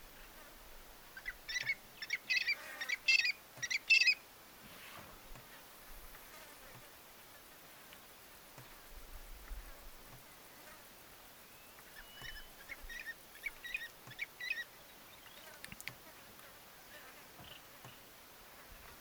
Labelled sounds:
Orange River Francolin (Scleroptila gutturalis)
- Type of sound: call
- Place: Vlakfontein gravel road, near Jagersfontein rd, Jagersfontein, Free State, South Africa
- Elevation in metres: 1300
- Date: 2019-02-09 09:00